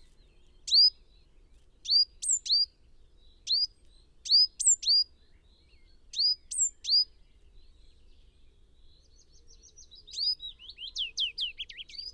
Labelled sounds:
Coal Tit (Periparus ater)
- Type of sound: call